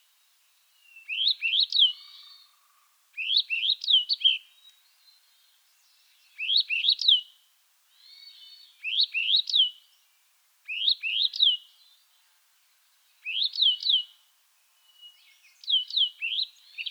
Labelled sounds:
Olive Warbler (Peucedramus taeniatus)
- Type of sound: dawn song